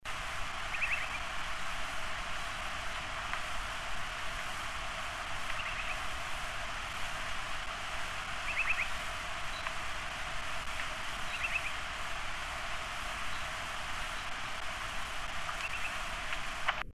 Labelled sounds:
Upland Sandpiper (Bartramia longicauda)
- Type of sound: call
- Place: Entre La Romelia y El Planchon (PNN Munchique), Charguayaco, Vereda La Romelia, Mpio El Tambo, Cauca, Colombia
- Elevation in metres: 2300
- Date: 2000-09-29 11:22
- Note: Birds in flight, heavy mist